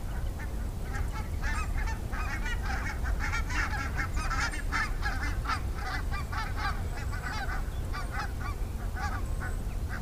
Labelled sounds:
Barnacle Goose (Branta leucopsis)
- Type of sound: flight call
- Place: Strandcamping Groede, camping in Zeeland direct aan zee (near Groede), Sluis, Zeeland, Netherlands
- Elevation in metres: 0
- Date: 2020-10-17 09:03